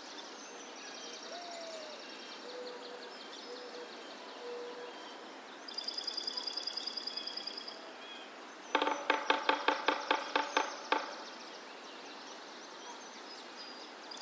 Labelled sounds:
Yellow-bellied Sapsucker (Sphyrapicus varius)
- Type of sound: drumming